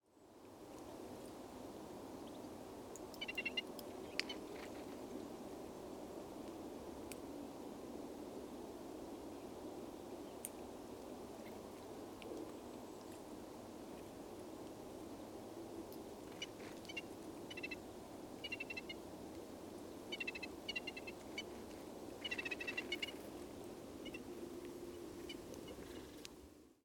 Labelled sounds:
Citril Finch (Carduelis citrinella)
- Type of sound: call
- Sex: female, male
- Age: adult
- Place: Arrondissement de Gap (near Chorges), Hautes-Alpes, Provence-Alpes-Côte d'Azur, France
- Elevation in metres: 1500
- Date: 2024-03-07 16:13